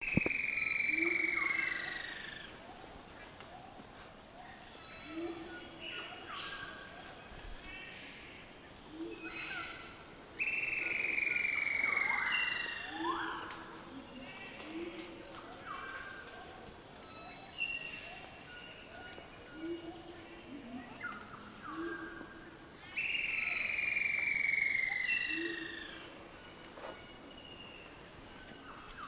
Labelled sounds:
Red-breasted Paradise Kingfisher (Tanysiptera nympha)
- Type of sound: song
- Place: Klasow Valley, Sorong, Papua Barat, Indonesia
- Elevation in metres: 100
- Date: 2017-11-03 09:00